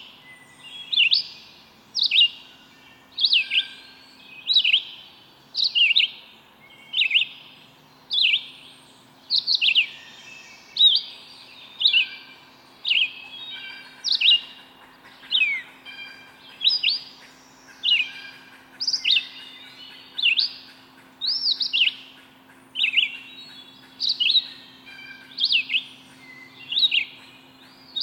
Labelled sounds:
Red-eyed Vireo (Vireo olivaceus)
- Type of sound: song